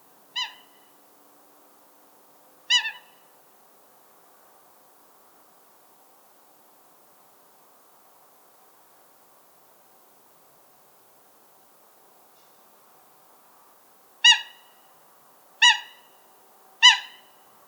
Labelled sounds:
Eurasian Coot (Fulica atra)